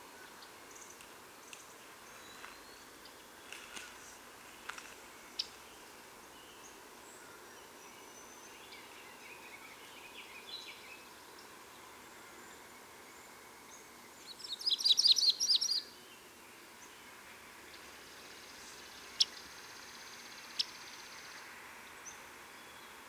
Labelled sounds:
Myrtle Warbler (Setophaga coronata)